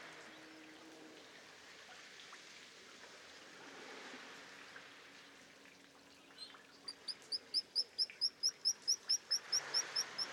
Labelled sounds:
Black Guillemot (Cepphus grylle)
- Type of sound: call